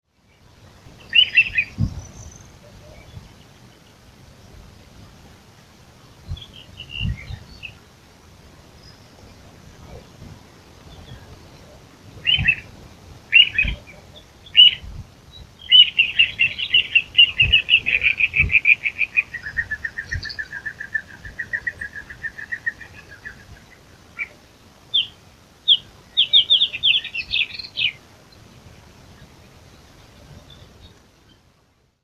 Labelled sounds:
Isabelline Wheatear (Oenanthe isabellina)
- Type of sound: song
- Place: Prechnika, Strelcha, Pazardzhik Province, Bulgaria
- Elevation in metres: 600
- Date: 2016-05-30 16:04